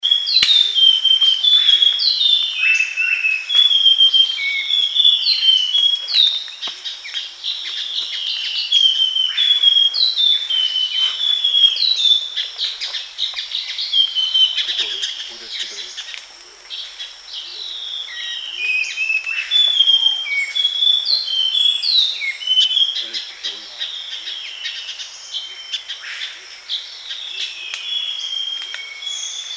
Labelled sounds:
Yellow-bellied Gerygone (Gerygone chrysogaster)
- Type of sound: song
- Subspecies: chrysogaster
- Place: Varirata National Park, Central Province, Papua New Guinea
- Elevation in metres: 850
- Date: 2007-06-20 11:22